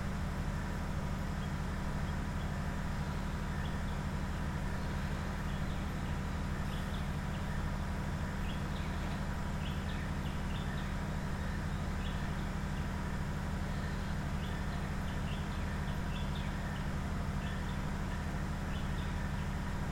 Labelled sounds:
Black-and-white Shrike-flycatcher (Bias musicus)